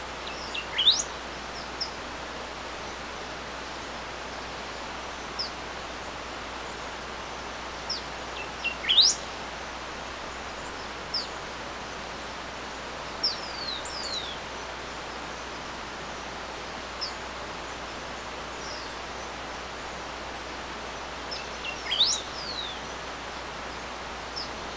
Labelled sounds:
Golden-billed Saltator (Saltator aurantiirostris)
- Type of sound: song